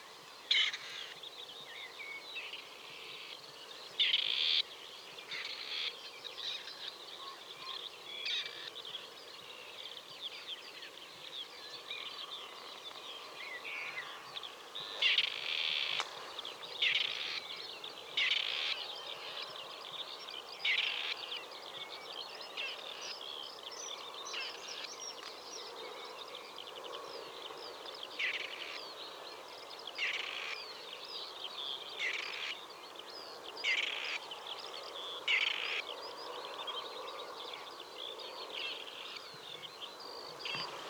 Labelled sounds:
Grey Partridge (Perdix perdix)
- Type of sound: song
- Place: Davron, Yvelines, Île-de-France, France
- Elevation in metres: 110
- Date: 2020-04-11 07:00